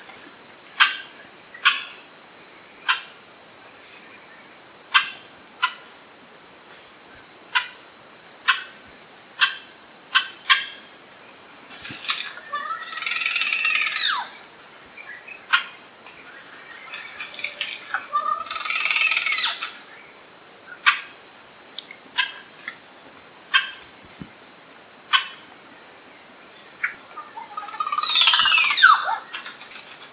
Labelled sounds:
Crested Oropendola (Psarocolius decumanus)
- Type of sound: call, song
- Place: Porto Franco, Maranhão Ecopousada Brasil, Brazil
- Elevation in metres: 280
- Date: 2019-07-14 6:47